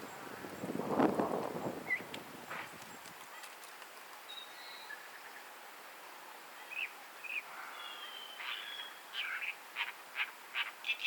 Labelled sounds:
Mocking Cliff Chat (Thamnolaea cinnamomeiventris)